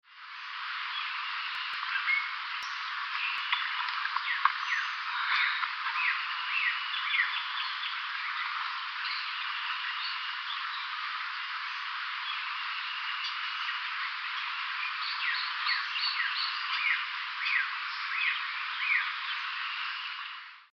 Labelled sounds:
Yellow-lored Bristlebill (Bleda notatus)
- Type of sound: song
- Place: Gwassi Hills, Kenya
- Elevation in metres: 1880
- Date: 2014-11-04 09:30